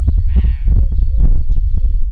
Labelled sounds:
Eurasian Hoopoe (Upupa epops)
- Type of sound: alarm call
- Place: Gmina Krośnice (near Żeleźniki), Milicz County, Lower Silesian Voivodeship, Poland
- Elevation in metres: 120
- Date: 2018-06-05 14:00